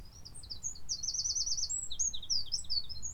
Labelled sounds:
Eurasian Wren (Troglodytes troglodytes)
- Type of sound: song
- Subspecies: troglodytes
- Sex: male
- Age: adult
- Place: Behind the hospital Flat Holm, United Kingdom
- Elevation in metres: 30
- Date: 2017-08-13 07:30